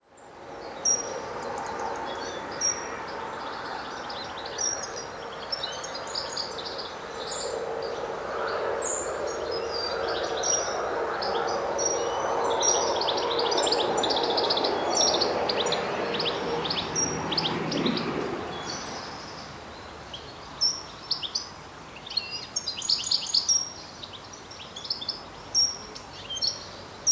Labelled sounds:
Short-toed Treecreeper (Certhia brachydactyla)
- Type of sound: call, song
- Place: Ribeira da Assêca - Ponte São Domingos, Tavira, Faro, Portugal
- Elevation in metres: 10
- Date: 2022-03-13 10:24